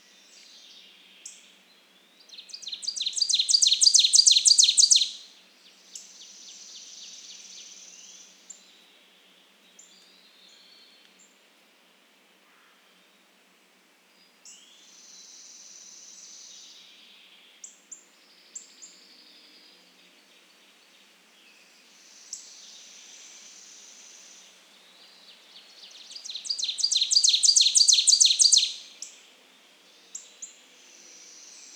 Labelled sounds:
Ovenbird (Seiurus aurocapilla)
- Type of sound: song